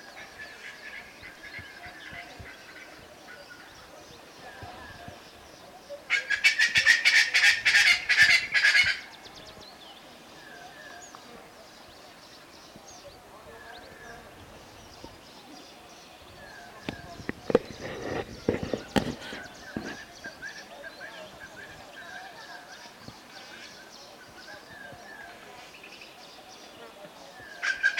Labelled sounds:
Swierstra's Spurfowl (Pternistis swierstrai)
- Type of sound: song